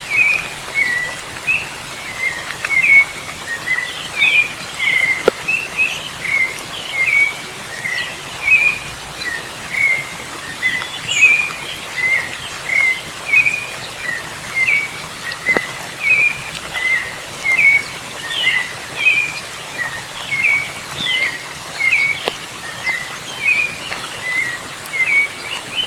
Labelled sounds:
Hauxwell's Thrush (Turdus hauxwelli)
- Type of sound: song
- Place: Waqanki Lodge, Peru
- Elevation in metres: 1000
- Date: 2014-02-15 09:30